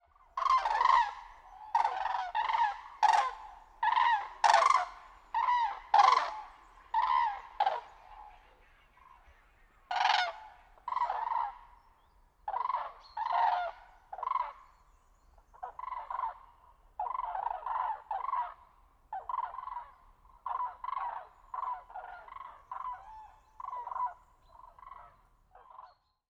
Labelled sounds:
Common Crane (Grus grus)
- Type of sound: call, flight call
- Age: adult
- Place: Vega de Toledo (near Polán), Toledo, Castilla-La Mancha, Spain
- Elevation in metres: 420
- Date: 2021-02-14 13:30
- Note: Group of cranes flying. Habitat: Castrejon reservoir and pasture of Oak